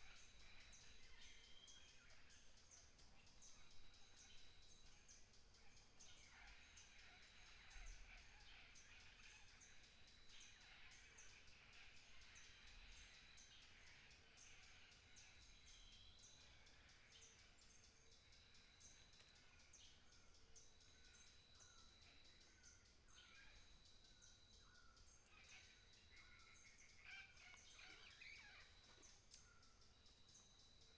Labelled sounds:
Scaly-naped Amazon (Amazona mercenarius)
- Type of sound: call